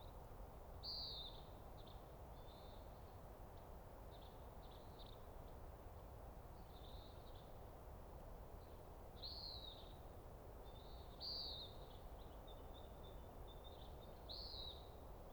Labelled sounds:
Western Wood Pewee (Contopus sordidulus)
- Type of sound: call